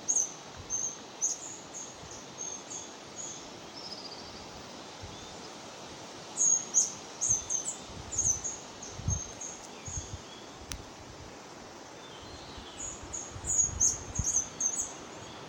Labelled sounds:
Rufous-tailed Hummingbird (Amazilia tzacatl)
- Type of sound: dawn song